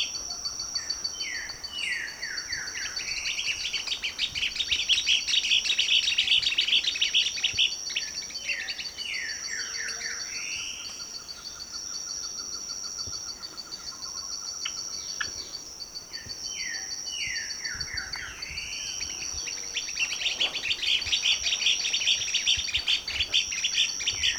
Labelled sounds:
Yellow Tyrannulet (Capsiempis flaveola)